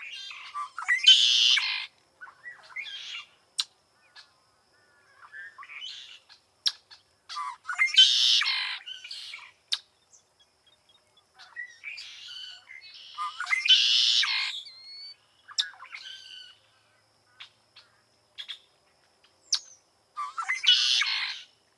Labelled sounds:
Red-winged Blackbird (Agelaius phoeniceus)